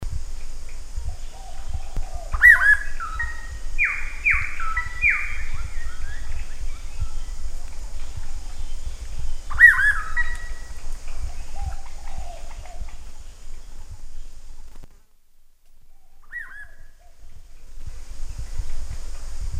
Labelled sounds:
Bar-bellied Pitta (Hydrornis elliotii)
- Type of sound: song
- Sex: male
- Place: Seima Biodiversity Conservation Area - ONP Trail, Cambodia
- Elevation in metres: 130
- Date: 2012-03-19 12:45
- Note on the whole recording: Response to playback- not seen whilst calling but seen subsequently